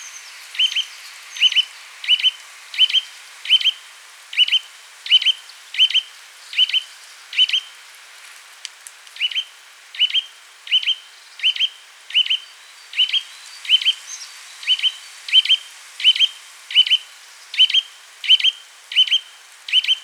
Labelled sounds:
Eurasian Nuthatch (Sitta europaea)